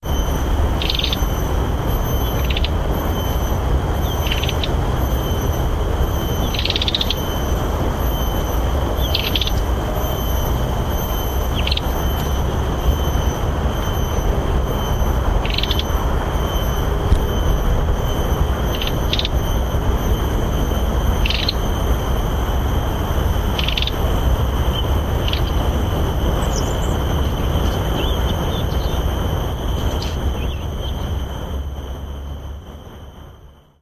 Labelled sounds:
Yellow-rumped Flycatcher (Ficedula zanthopygia)
- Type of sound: call
- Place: Bidadari Park, Singapore
- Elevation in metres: 30
- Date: 2011-11-09 12:45